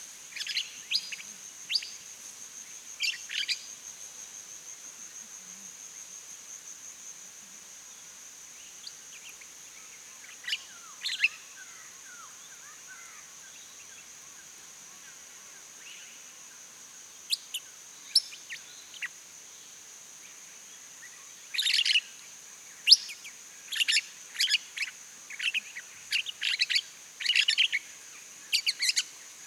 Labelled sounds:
Golden-shouldered Parrot (Psephotellus chrysopterygius)
- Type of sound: song